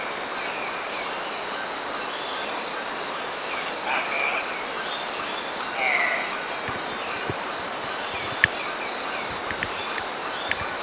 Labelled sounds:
Andean Cock-of-the-rock (Rupicola peruvianus)